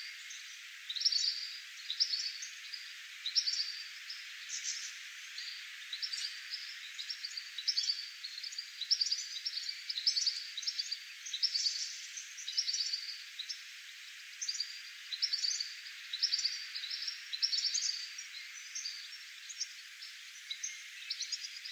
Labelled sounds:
European Goldfinch (Carduelis carduelis)
- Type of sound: song